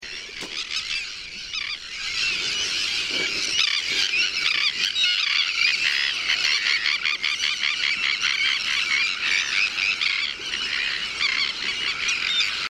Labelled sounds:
Elegant Tern (Thalasseus elegans)
- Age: adult
- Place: Isle of Anglesey, Wales, United Kingdom
- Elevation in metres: 0
- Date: 2021-07-19 10:00